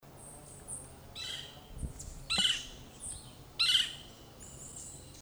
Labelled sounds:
Black-cheeked Woodpecker (Melanerpes pucherani)
- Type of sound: song
- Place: 30km SE San Lorenzo, Esmeraldas, Ecuador
- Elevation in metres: 120
- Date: 1997-07-25 12:15
- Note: Natural song. Part of a huge mixed flock in disturbed forest